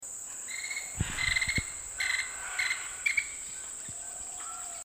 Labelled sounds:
Flammulated Bamboo Tyrant (Hemitriccus flammulatus)
- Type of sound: alarm call
- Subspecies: flammulatus
- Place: Manu Wildlife Centre, Madre de Dios, Peru
- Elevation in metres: 250
- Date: 2009-12-02